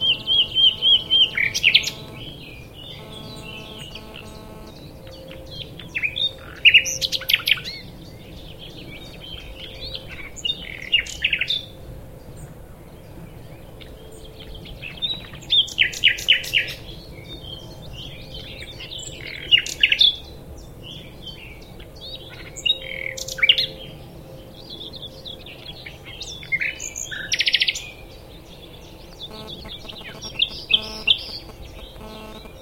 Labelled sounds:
Common Nightingale (Luscinia megarhynchos)
- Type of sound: song